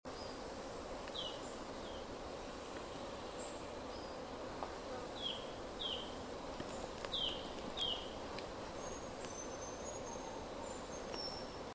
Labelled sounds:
Yellowish-streaked Honeyeater (Ptiloprora meekiana)
- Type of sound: call
- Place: Mount Hagen, Dei District, Western Highlands Province, Papua New Guinea
- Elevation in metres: 1600
- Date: 2014-04-20 09:00